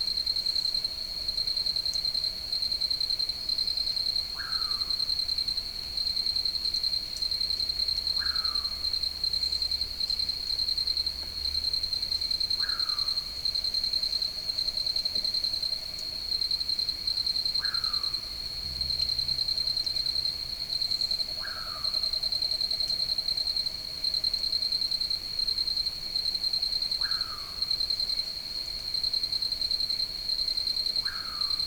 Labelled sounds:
Ocellated Poorwill (Nyctiphrynus ocellatus)
- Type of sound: song